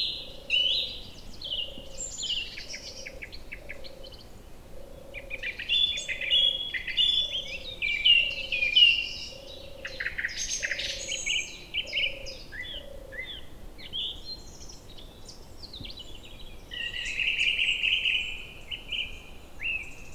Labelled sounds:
Song Thrush (Turdus philomelos)
- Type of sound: song